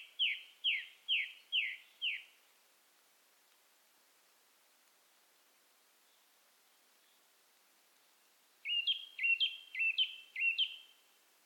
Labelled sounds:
Song Thrush (Turdus philomelos)
- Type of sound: song